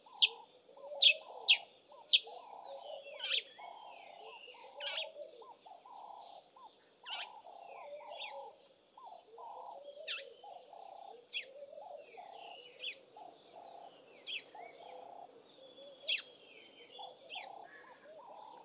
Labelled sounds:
Southern Grey-headed Sparrow (Passer diffusus)
- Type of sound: dawn song